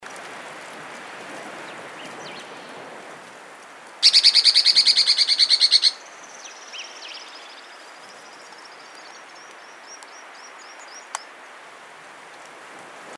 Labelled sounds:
Striped Woodpecker (Veniliornis lignarius)
- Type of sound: song
- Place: Presa near Comarapa, Santa Cruz, Bolivia
- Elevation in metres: 1700
- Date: 2014-09-10 14:00
- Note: One rattle song from a bird (different from in XC197042) responding to playback. Perched abotu 3m up in small leafless trees in arid deciduous low scrub woodland on slope. Very start of vocalization cut-off (but I inserted some background so it wouldn't be right at the start of the cut)